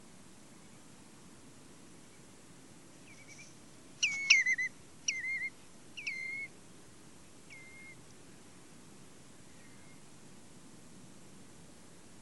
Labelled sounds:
Common Redshank (Tringa totanus)
- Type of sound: nocturnal flight call
- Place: Coddstown, Wexford, County Wexford, Ireland
- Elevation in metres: 0
- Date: 2022-04-27 23:00